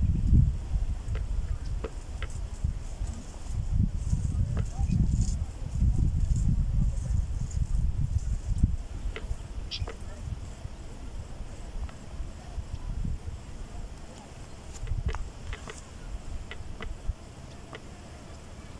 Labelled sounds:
Eurasian Reed Warbler (Acrocephalus scirpaceus)